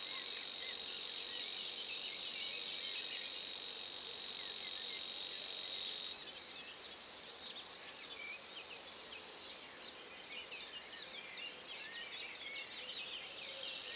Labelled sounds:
Savi's Warbler (Locustella luscinioides)